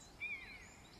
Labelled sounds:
Common Buzzard (Buteo buteo)
- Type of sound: flight call
- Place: Arrondissement de Saint-Claude (near Longchaumois), Jura, Bourgogne-Franche-Comté, France
- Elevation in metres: 950
- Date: 2022-05-29 13:00
- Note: With IPhone